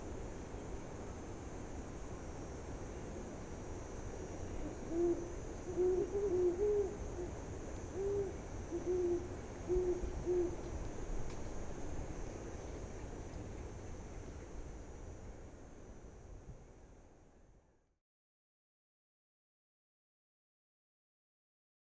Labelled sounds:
Great Horned Owl (Bubo virginianus)